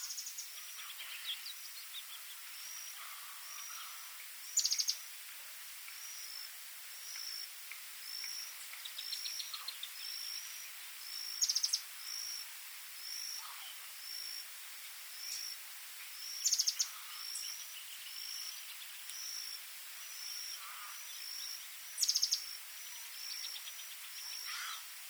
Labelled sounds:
White-crested Tyrannulet (Serpophaga subcristata)
- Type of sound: call